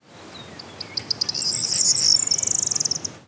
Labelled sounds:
Corn Bunting (Emberiza calandra)
- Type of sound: song
- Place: Tanoeiro, Castro Marim, Faro, Portugal
- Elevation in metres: 80
- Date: 2020-06-02 16:48